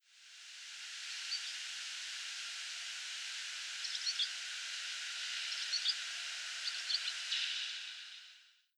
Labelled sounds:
Barn Swallow (Hirundo rustica)
- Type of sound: flight call
- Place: Tychy Hetmańska (near Tychy), Tychy, śląskie, Poland
- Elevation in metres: 260
- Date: 2019-07-25 03:47